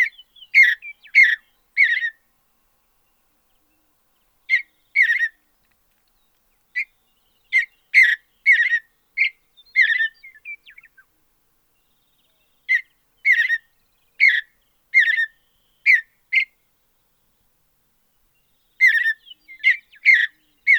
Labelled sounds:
Mountain Bluebird (Sialia currucoides)
- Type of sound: dawn song